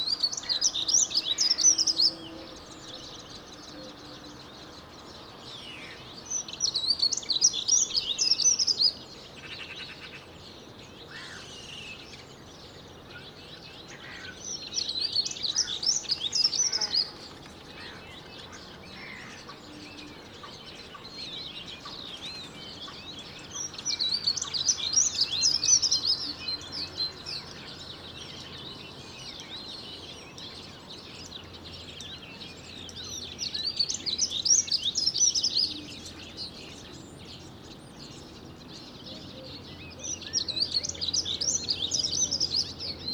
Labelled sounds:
Dunnock (Prunella modularis)
- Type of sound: song
- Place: Gedser, Danmarksgade, Denmark
- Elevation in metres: 8
- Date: 2014-05-20 07:07